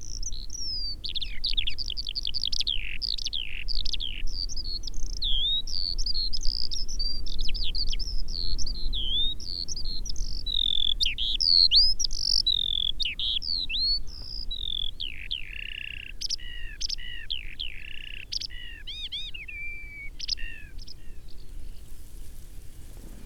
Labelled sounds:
Eurasian Skylark (Alauda arvensis)
- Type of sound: song